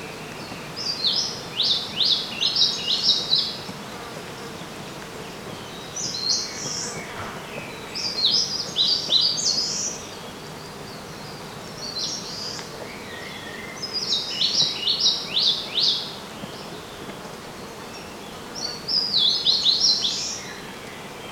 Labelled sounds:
Eastern Crowned Warbler (Phylloscopus coronatus)
- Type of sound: song